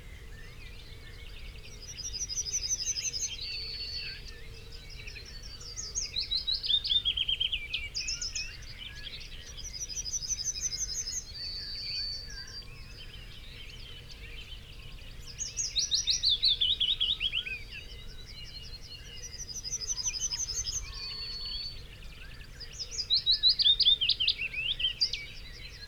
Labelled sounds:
Willow Warbler (Phylloscopus trochilus)
- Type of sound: song